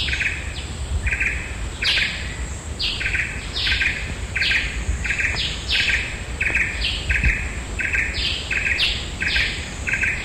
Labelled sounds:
Blue-eared Barbet (Psilopogon duvaucelii)